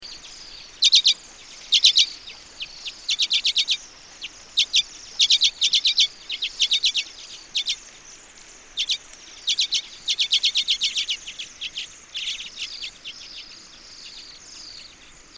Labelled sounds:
Common Redpoll (Acanthis flammea)
- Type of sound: call
- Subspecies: flammea
- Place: Chesaw, Okanogan Co., Washington, United States
- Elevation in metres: 450
- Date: 2011-12-22 13:00
- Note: natural vocalization from a flock of five or so birds perched